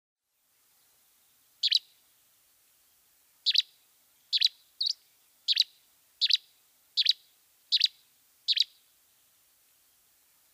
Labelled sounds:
American Grey Flycatcher (Empidonax wrightii)
- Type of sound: dawn song
- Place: Mono Lake, south end, California, United States
- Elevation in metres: 2000
- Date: 2022-05-27 05:10